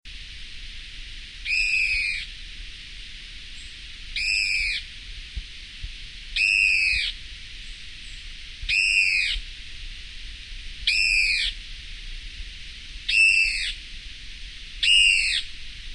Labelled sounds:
Tufted Antshrike (Mackenziaena severa)
- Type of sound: alarm call
- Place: Foz Rio Monte Alegre, Chapecó, Santa Catarina, Brazil
- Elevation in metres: 500
- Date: 2010-04-16 13:30